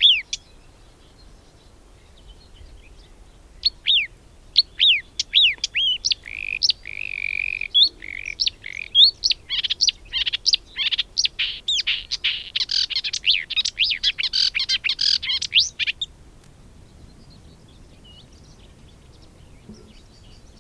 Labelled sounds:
Marsh Warbler (Acrocephalus palustris)
- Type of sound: song